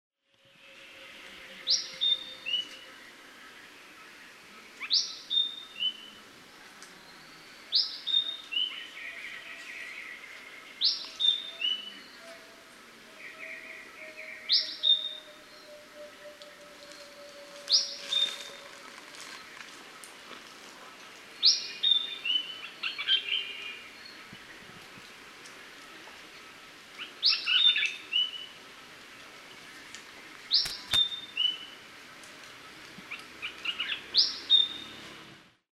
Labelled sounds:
Grey-headed Batis (Batis orientalis)
- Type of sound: song
- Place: Sof Omar, Ethiopia
- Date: 2015-12-11 11:00